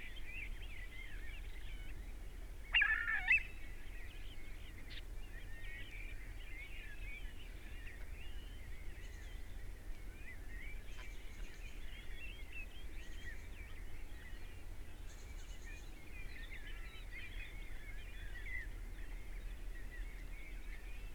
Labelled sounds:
Eurasian Curlew (Numenius arquata)